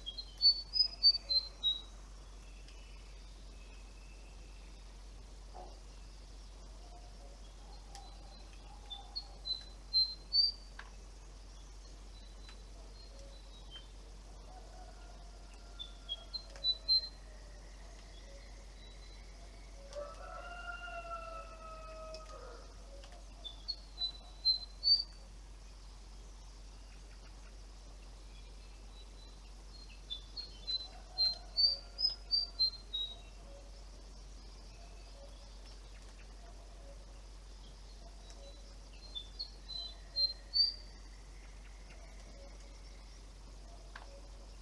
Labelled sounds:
White-throated Fantail (Rhipidura albicollis)
- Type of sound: song